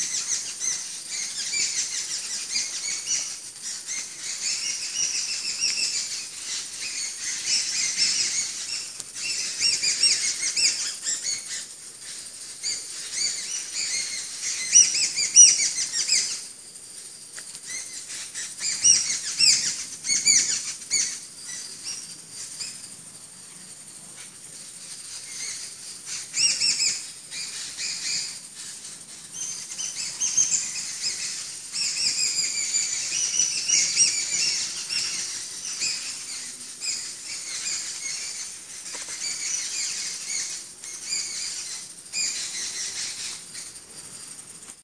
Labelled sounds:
Jungle Babbler (Argya striata)
- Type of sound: call